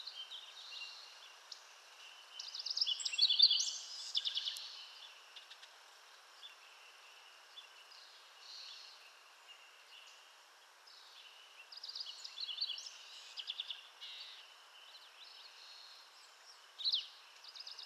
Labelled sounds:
House Wren (Troglodytes aedon)